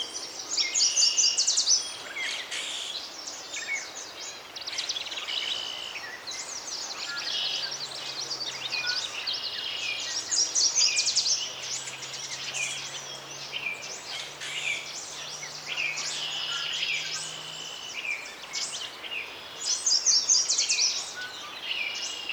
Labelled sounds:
American Yellow Warbler (Setophaga aestiva)
- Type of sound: song
- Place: Magee Marsh - Crane Creek, Ohio, United States
- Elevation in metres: 170
- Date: 2018-05-08 11:30